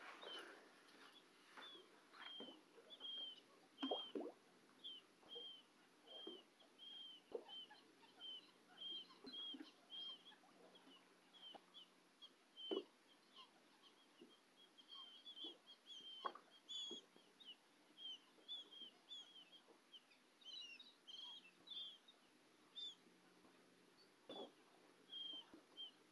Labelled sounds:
Sabine's Gull (Xema sabini)
- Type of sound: call
- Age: adult
- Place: Bay of Biscay (near Hoëdic), Morbihan, Brittany, France
- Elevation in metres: -30
- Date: 2021-09-11 15:30
- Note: adult birds chatting, resting on sea